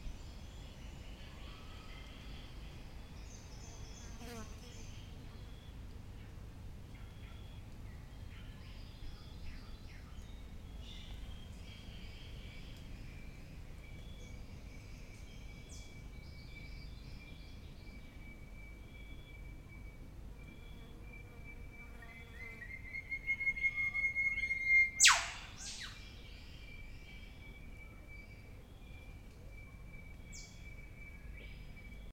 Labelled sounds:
Eastern Whipbird (Psophodes olivaceus)
- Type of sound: song